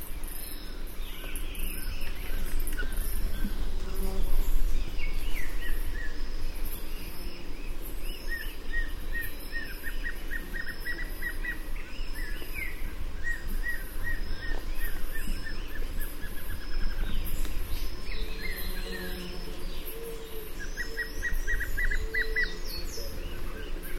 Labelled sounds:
Wing-barred Piprites (Piprites chloris)
- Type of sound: song